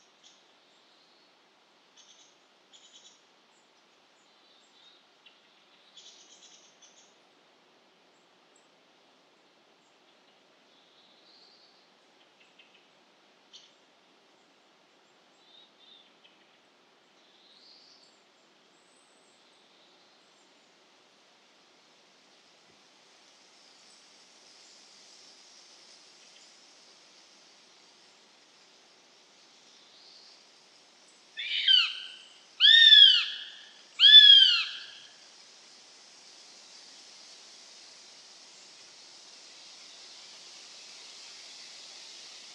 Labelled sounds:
Northern Goshawk (Accipiter gentilis)
- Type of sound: begging call